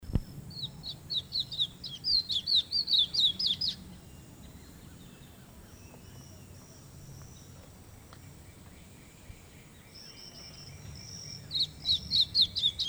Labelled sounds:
Thick-billed Seed Finch (Sporophila funerea)
- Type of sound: song
- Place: 30km SE San Lorenzo, Esmeraldas, Ecuador
- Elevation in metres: 120
- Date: 1997-07-26 09:30
- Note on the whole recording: Natural song from unseen bird about 1.5m up in open clearing with scrub